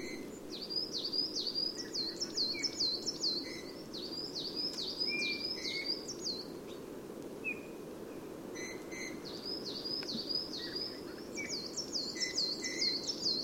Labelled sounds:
Eurasian Bullfinch (Pyrrhula pyrrhula)